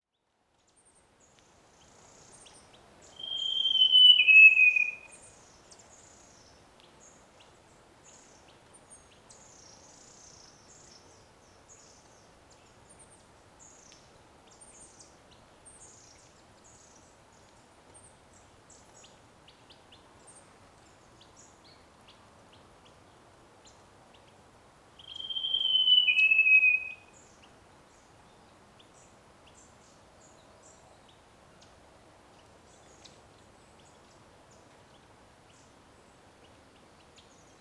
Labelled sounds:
Black-headed Sibia (Heterophasia desgodinsi)
- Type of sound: song
- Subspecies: desgodinsi
- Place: Wu Wei Temple, Dali, Yunnan, China
- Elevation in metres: 2300
- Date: 2021-07-19 15:00